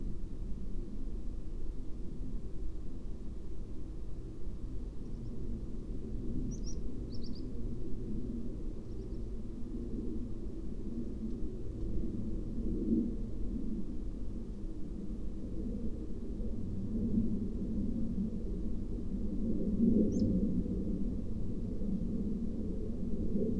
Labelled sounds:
Meadow Pipit (Anthus pratensis)
- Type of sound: flight call
- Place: Rosslare Harbour, Wexford, County Wexford, Ireland
- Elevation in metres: 20
- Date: 2023-10-22 04:00